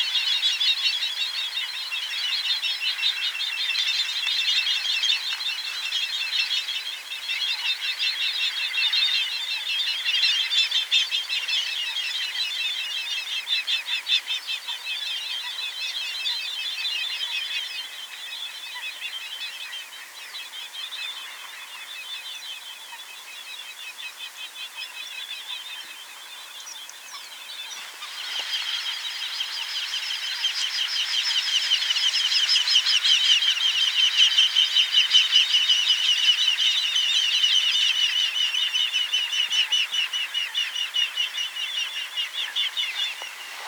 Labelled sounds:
Common Shelduck (Tadorna tadorna)
- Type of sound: flight call